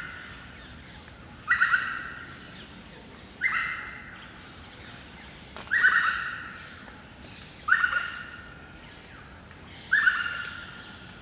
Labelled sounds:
Great Slaty Woodpecker (Mulleripicus pulverulentus)
- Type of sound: call